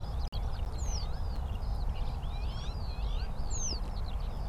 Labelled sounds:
Common Reed Bunting (Emberiza schoeniclus)
- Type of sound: call
- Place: Dahme-Spreewald (near Heidesee), Brandenburg, Germany
- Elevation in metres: 30
- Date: 2014-03-22 10:15